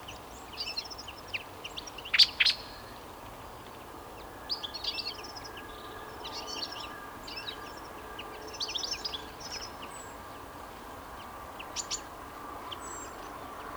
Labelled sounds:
Dunnock (Prunella modularis)